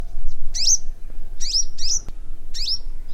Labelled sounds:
Purple Sunbird (Cinnyris asiaticus)
- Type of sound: call
- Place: Nakhatrana Nana, Kutch, Gujarat, India
- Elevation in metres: 170
- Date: 2019-01-06 08:00